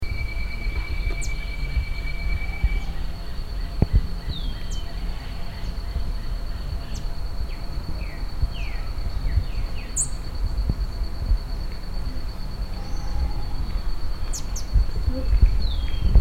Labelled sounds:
Bay-headed Tanager (Tangara gyrola)
- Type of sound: song
- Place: Tena, Laguna de pedro palo, Cundinamarca, Colombia
- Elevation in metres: 1900
- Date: 2009-09-26 08:00